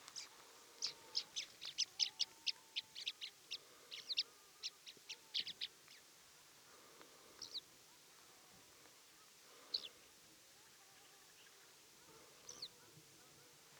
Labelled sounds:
Blyth's Pipit (Anthus godlewskii)
- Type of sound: interaction calls
- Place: Ögiy, Ulziit, Arkhangai, Mongolia
- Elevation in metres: 1300
- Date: 2022-09-09 08:00